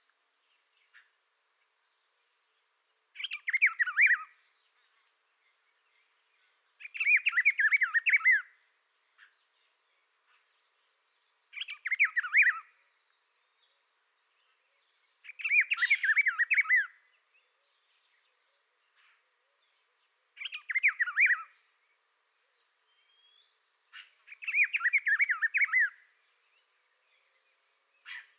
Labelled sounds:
Rufous-browed Peppershrike (Cyclarhis gujanensis)
- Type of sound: song